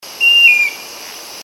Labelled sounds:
Silver-breasted Broadbill (Serilophus lunatus)
- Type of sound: song
- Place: The Gap, Selangor, Malaysia
- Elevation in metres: 850
- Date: 2008-06-09